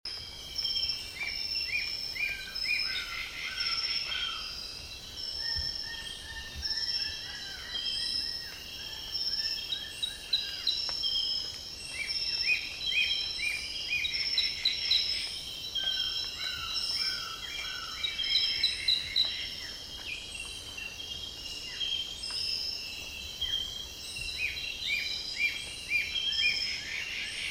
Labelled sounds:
Pearly Antshrike (Megastictus margaritatus)